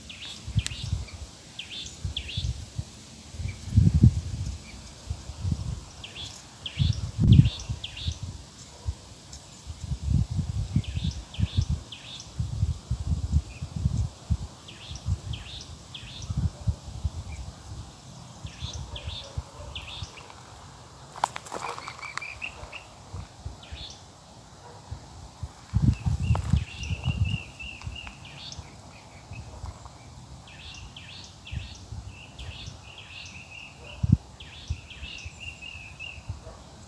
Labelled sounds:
Leaden Flycatcher (Myiagra rubecula)
- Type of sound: call
- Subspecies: rubecula
- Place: Chermside Hills Reserve (near Chermside West), Brisbane City, Queensland, Australia
- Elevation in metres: 50
- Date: 2020-09-13 10:32